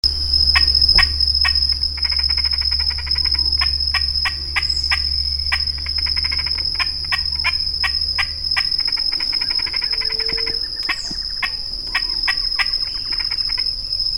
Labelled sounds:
Henna-capped Foliage-gleaner (Clibanornis rectirostris)
- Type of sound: song
- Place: Pirapora, MG. Córrego dos Ovos, Brazil
- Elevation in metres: 500
- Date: 2002-02-11 08:01
- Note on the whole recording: gallery woodland in caatinga - 2 birds present